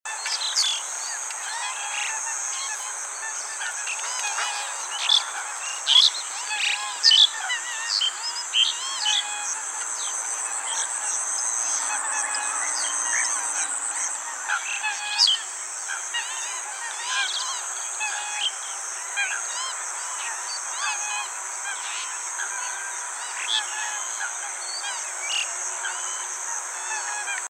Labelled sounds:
Rufous-tailed Lark (Ammomanes phoenicura)
- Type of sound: call
- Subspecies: phoenicura
- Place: Vena Reservoir, Rohana, Nagpur, Maharashtra, India
- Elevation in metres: 340
- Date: 2014-01-25 17:10
- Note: Calling/singing from a wire